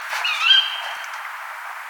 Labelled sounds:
Tawny Owl (Strix aluco)
- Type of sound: call
- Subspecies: aluco
- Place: Frohnau, Berlin, north-eastern part, Germany
- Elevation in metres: 50
- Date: 2016-11-03 19:00
- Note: last "kuwitt"-call from a long series during confrontation with other bird